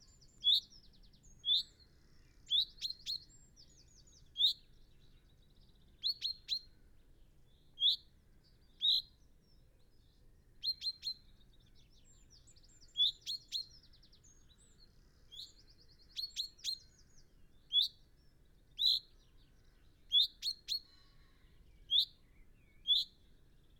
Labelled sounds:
Common Chaffinch (Fringilla coelebs)